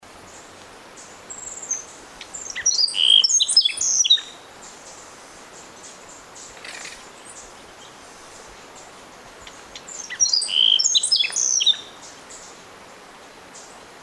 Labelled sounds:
Rufous-browed Wren (Troglodytes rufociliatus)
- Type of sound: song
- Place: Distrito Central, Departamento de Francisco Morazán, Honduras
- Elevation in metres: 1900
- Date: 2020-03-15 10:00